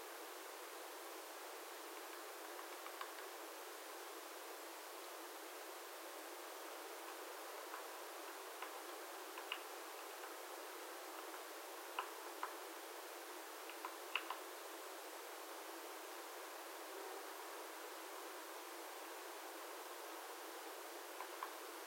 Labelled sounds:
Great Spotted Woodpecker (Dendrocopos major)
- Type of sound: drumming